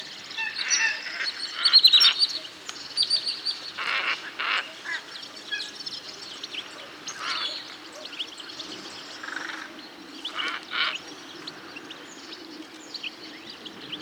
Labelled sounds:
Glossy Ibis (Plegadis falcinellus)
- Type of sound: song
- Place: Rogliano, Haute-Corse, Corse, France
- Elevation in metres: 0
- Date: 2023-05-03 09:00